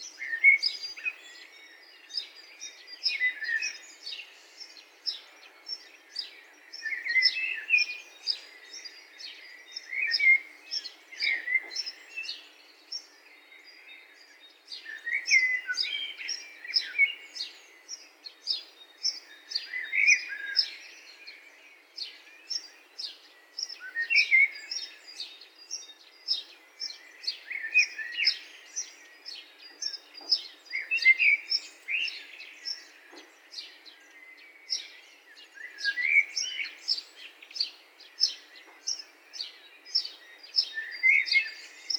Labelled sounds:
House Sparrow (Passer domesticus)